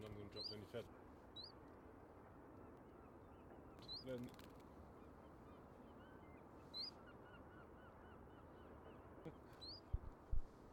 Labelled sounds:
Common Chiffchaff (Phylloscopus collybita)
- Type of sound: call
- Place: Aberdeen, Aberdeen City, Scotland, United Kingdom
- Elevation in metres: 0
- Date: 2017-01-20 08:00
- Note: call recorded while the bird was being ringed - subspecific identification unsure, variant call